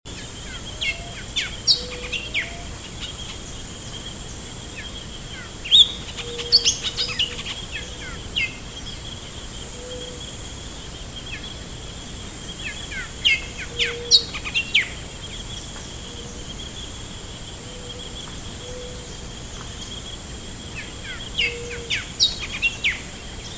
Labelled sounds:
Olivaceous Saltator (Saltator olivascens)